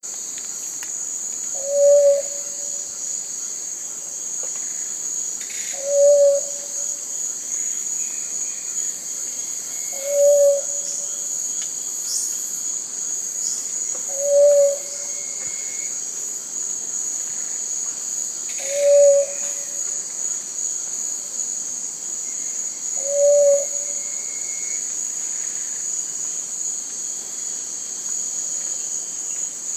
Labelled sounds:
Grey-fronted Dove (Leptotila rufaxilla)
- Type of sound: song
- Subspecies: dubusi
- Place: Sani Lodge, Sucumbíos, Ecuador
- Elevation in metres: 240
- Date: 2019-05-22 10:00